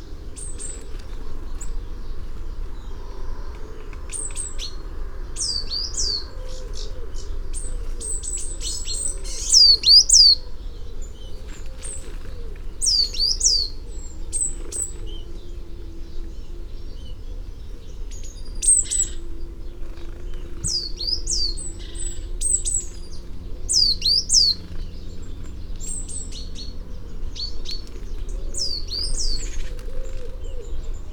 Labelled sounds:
Coal Tit (Periparus ater)
- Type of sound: call